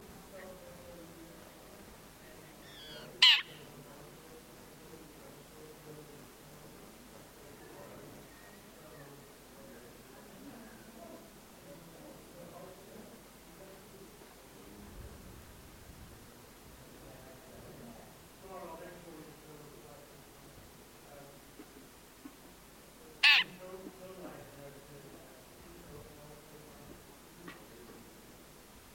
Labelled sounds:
Isabelline Shrike (Lanius isabellinus)
- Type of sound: call
- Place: Bulgan, Ömnögovi, Mongolia
- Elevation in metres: 1400
- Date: 2017-05-21 18:00